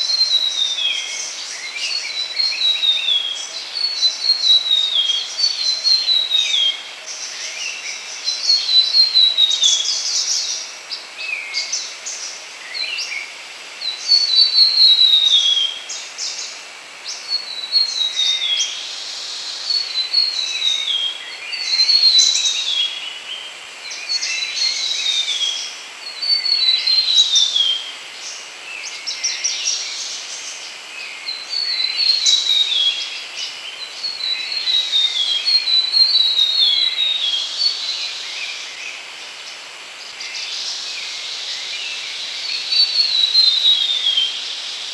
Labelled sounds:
Brown Fulvetta (Alcippe brunneicauda)